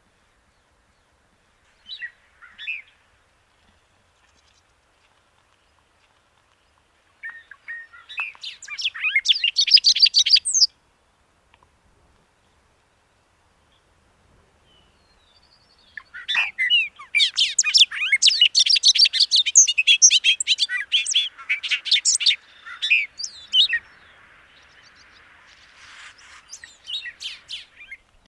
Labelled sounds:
Bobolink (Dolichonyx oryzivorus)
- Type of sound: song